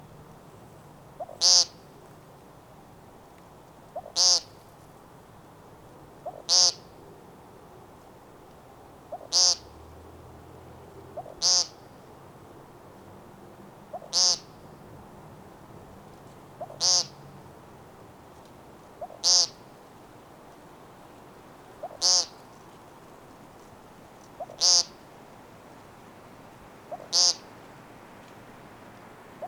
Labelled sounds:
American Woodcock (Scolopax minor)
- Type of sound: call, song
- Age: adult
- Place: Richardson Nature Center, Hennepin, Minnesota, United States
- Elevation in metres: 260
- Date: 2020-04-11 20:00
- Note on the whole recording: Woodcock landed just 25 feet in front of us during recording and began to call from the ground. Minor filter applied below 100 Hz